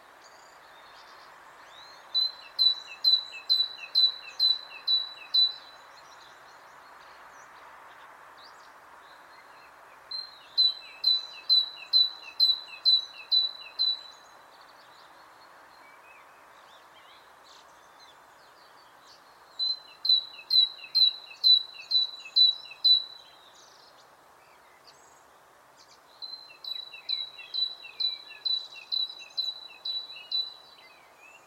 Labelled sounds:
Great Tit (Parus major)